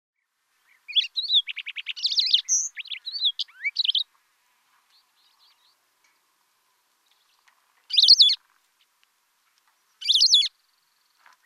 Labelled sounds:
White-throated Canary (Crithagra albogularis)
- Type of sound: call, song
- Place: Brandvlei area, Northern Cape, South Africa
- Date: 2017-09-20 10:00